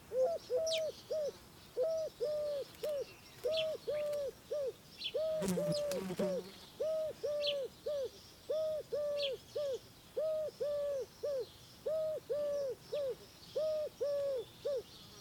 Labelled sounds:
Eurasian Collared Dove (Streptopelia decaocto)
- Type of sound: song
- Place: Gmina Krzemieniewo (near Bojanice), leszczyński, Wielkopolskie, Poland
- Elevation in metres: 100
- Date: 2022-07-23 07:48